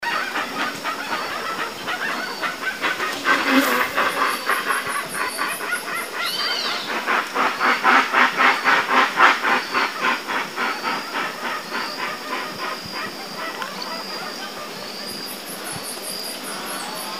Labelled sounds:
Chestnut-bellied Guan (Penelope ochrogaster)
- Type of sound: alarm call
- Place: Rio Preto, Unaí, Minas Gerais, Brazil
- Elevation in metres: 650
- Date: 2011-07-20 17:04
- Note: A flock of about 10-15 birds. Gallery forest in the right bank of the Rio Preto